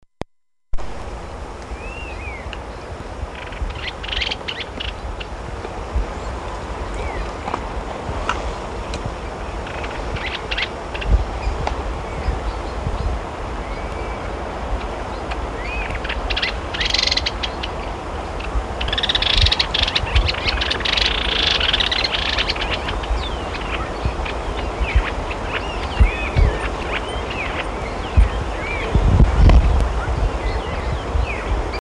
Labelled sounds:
Russet-bellied Spinetail (Synallaxis zimmeri)
- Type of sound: call
- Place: Sinsicap, La Libertad, Peru
- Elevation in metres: 2285
- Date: 2008-07-19 08:30
- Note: Same individuals as previous recording